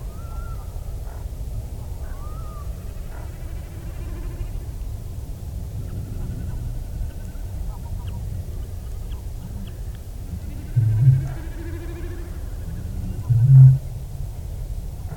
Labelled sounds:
Eurasian Bittern (Botaurus stellaris)
- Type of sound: song